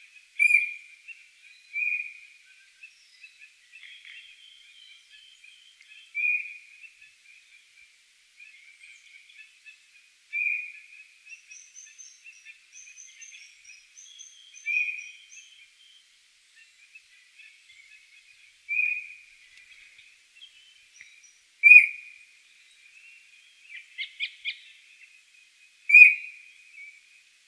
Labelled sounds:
Oxapampa Antpitta (Grallaria centralis)
- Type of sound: song